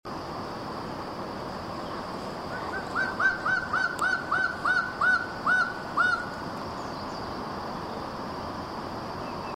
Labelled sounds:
Lesser Bird-of-paradise (Paradisaea minor)
- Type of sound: call
- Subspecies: minor
- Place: Anji Valley nr Mt Hagen Enga province, Papua New Guinea
- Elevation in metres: 2000
- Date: 2014-04-16 08:00